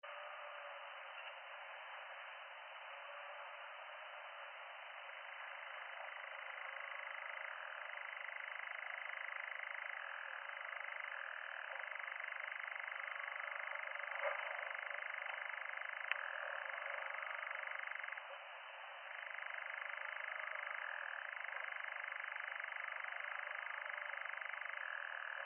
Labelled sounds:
European Nightjar (Caprimulgus europaeus)
- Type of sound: song
- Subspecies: unwini
- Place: Karaulbazar District, Bukhara Province, Uzbekistan
- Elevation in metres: 220
- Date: 2014-05-08 23:00